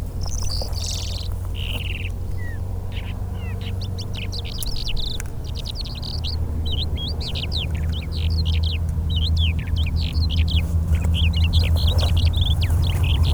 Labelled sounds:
Calandra Lark (Melanocorypha calandra)
- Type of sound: song